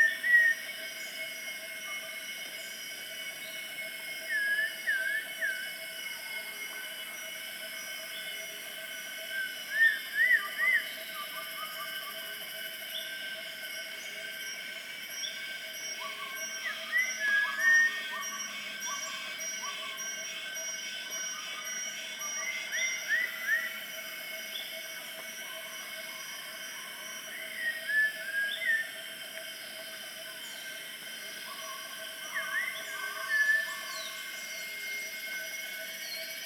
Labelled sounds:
Rufous-tailed Shama (Copsychus pyrropygus)
- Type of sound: song